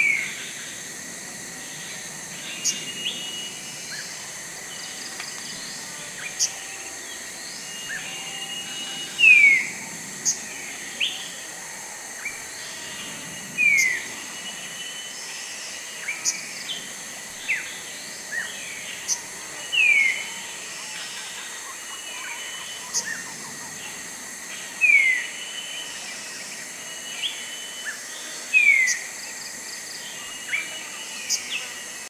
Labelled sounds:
Yellow-vented Flowerpecker (Dicaeum chrysorrheum)
- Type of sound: call